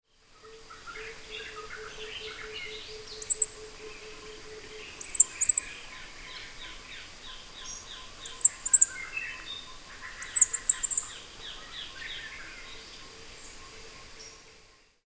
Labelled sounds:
Petit's Cuckooshrike (Campephaga petiti)
- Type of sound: call
- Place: Buhoma, Bwindi Impenetrable National Park, Uganda
- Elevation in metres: 1500
- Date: 2018-07-28 08:10
- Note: Calls from a male bird, given as it flew from near the top of a tall tree in humid forest